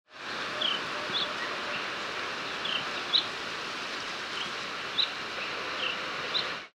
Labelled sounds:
Familiar Chat (Oenanthe familiaris)
- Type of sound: song
- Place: Mutinondo Wilderness area, Northern Province, Zambia
- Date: 2016-09-12 13:00